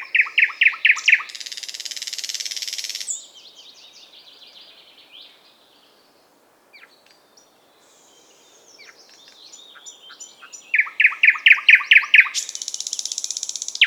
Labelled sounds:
Thrush Nightingale (Luscinia luscinia)
- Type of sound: song